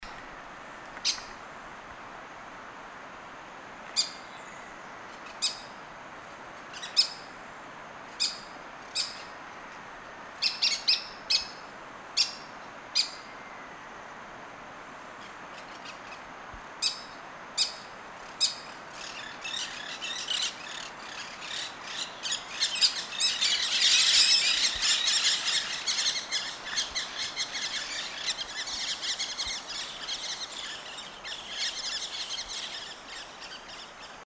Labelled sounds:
Painted Parakeet (Pyrrhura picta)
- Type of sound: Call
- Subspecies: eisenmanni
- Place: Flores, Azuero, Panama
- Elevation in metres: 150
- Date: 2011-06-21
- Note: Considered by most to be a separate species, Azuero Parakeet, Pyrrhura Eisenmanni